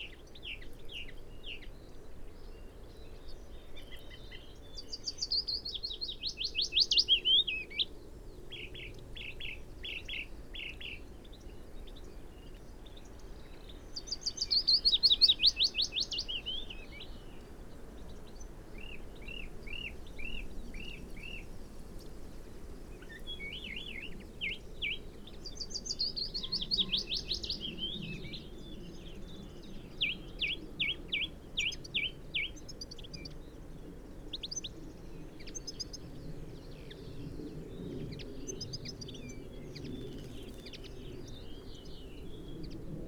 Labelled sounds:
Willow Warbler (Phylloscopus trochilus)
- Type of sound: song